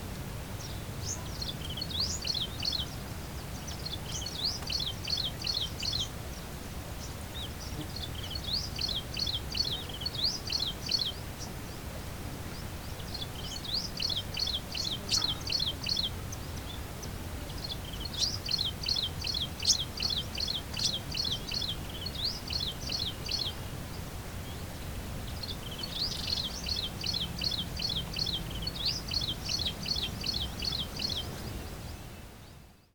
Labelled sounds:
Jungle Prinia (Prinia sylvatica)
- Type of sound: song